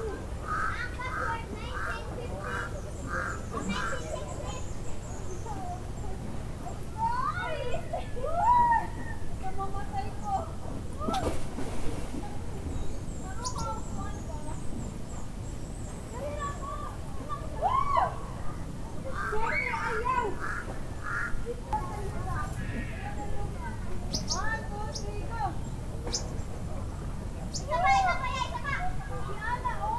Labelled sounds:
Large-billed Crow (Corvus macrorhynchos)
- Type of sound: call